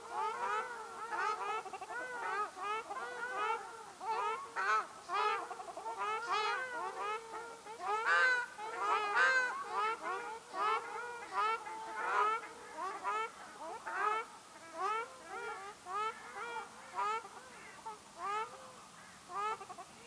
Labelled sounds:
Ruddy Shelduck (Tadorna ferruginea)
- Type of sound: call